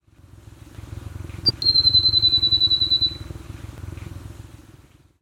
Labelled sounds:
Grey-throated Babbler (Stachyris nigriceps)
- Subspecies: borneensis
- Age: adult
- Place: Botanical Gardens, Mount Kinabalu, Sabah, Borneo, Malaysia
- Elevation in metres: 1600
- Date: 2022-08-28 17:00